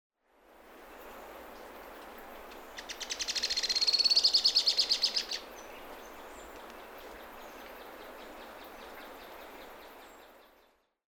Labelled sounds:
Greenish Tyrannulet (Phyllomyias virescens)
- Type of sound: song
- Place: Estrada do Pico do Diamante, Campos do Jordão, São Paulo, Brazil
- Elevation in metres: 1800
- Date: 2013-02-24 09:00